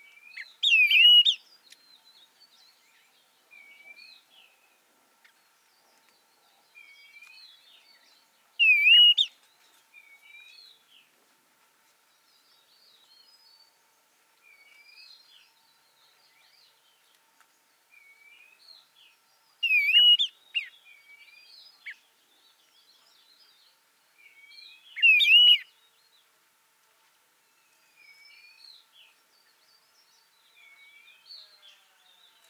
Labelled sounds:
Streaked Wren-Babbler (Gypsophila brevicaudata)
- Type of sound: song